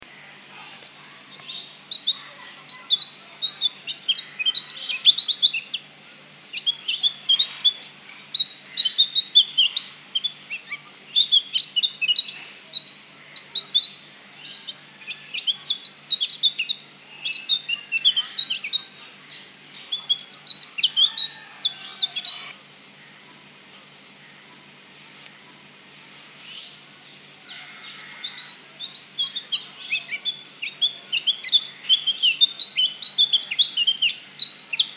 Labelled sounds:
Olive Sunbird (Cyanomitra olivacea)
- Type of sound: song
- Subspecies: granti
- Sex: male
- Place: Wete, North Pemba Region, Tanzania
- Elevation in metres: 10
- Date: 2017-10-21 06:27